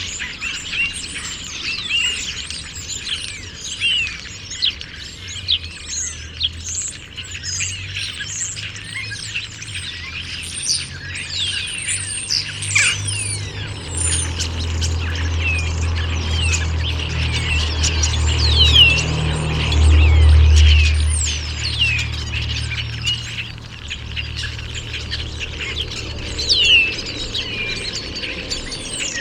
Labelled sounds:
Common Starling (Sturnus vulgaris)
- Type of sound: song